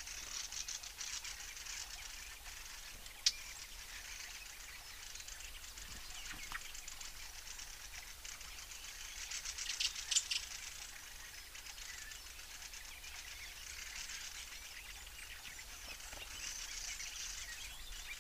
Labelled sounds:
Mistle Thrush (Turdus viscivorus)